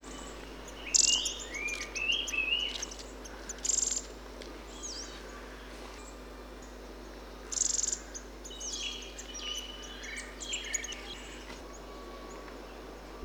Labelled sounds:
Chestnut-vented Nuthatch (Sitta nagaensis)
- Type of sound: call
- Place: Da Lat area, Lam Dong Province, Vietnam
- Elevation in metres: 1500
- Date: 2013-01-04 15:37